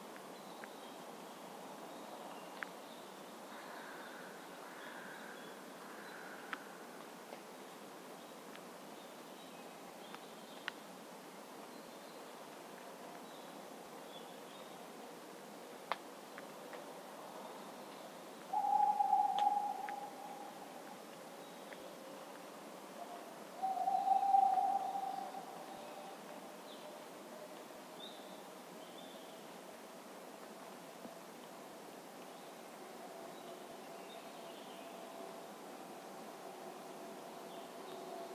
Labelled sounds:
Tawny Owl (Strix aluco)
- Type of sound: song